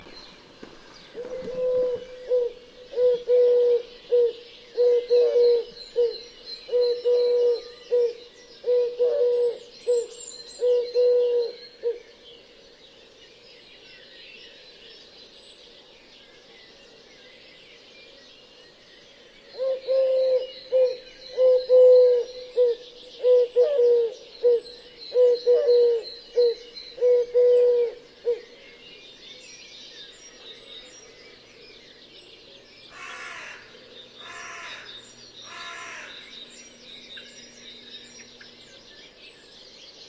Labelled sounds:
Eurasian Collared Dove (Streptopelia decaocto)
- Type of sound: song
- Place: F44 - LA-CHAPELLE-SUR-ERDRE, center, France
- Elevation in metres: 30
- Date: 2017-06-05 06:30
- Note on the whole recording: wildtronics mono amplified DR05 AUDACITY AMPLIFIED AND AUFILTER